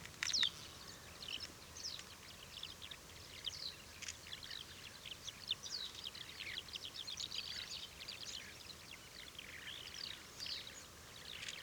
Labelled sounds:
Calandra Lark (Melanocorypha calandra)